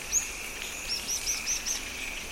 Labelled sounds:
Yellow-olive Flatbill (Tolmomyias sulphurescens)
- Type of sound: call
- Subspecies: peruvianus
- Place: Cordillera Escalera, San Martin, Peru
- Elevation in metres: 1100
- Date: 2014-05-19 09:00